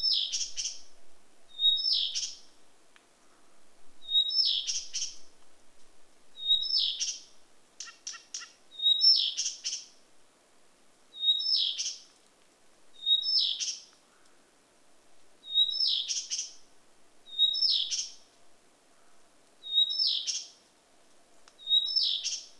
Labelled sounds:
Blyth's Reed Warbler (Acrocephalus dumetorum)